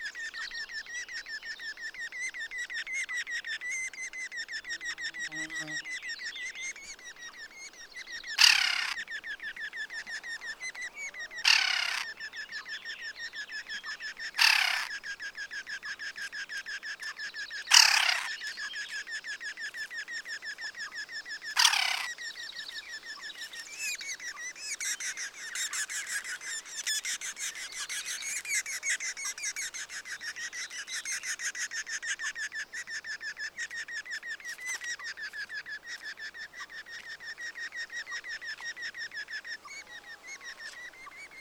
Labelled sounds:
Williamson's Sapsucker (Sphyrapicus thyroideus)